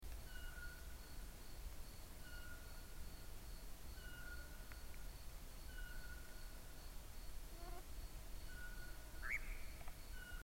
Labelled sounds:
Eurasian Pygmy Owl (Glaucidium passerinum)
- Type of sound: Song
- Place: Bialowieza Forest, Poland
- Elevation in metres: 100